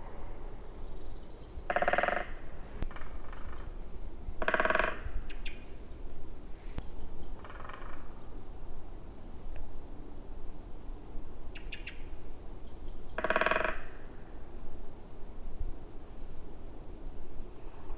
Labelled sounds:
Great Spotted Woodpecker (Dendrocopos major)
- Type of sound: drumming